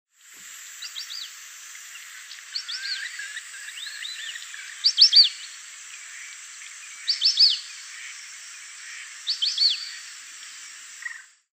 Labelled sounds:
White-faced Whistling Duck (Dendrocygna viduata)
- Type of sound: call
- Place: Nylsvley Nature Reserve, Limpopo, South Africa
- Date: 2013-02-02 19:00